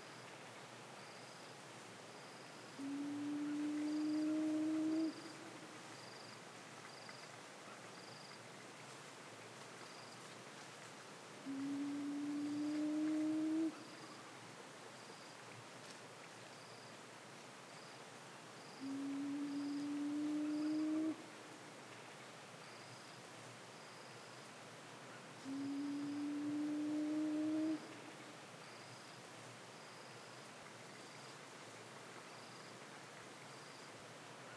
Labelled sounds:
Rufous-vented Ground Cuckoo (Neomorphus geoffroyi)
- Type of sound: song